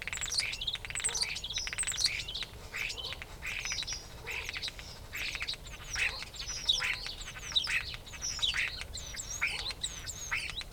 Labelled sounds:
Common Starling (Sturnus vulgaris)
- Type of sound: call